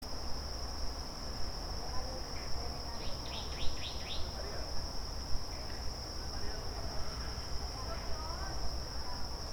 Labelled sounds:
Mangrove Vireo (Vireo pallens)
- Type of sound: call
- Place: Bagaces, Provincia de Guanacaste, Costa Rica
- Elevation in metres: 0
- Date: 2017-01-16 12:00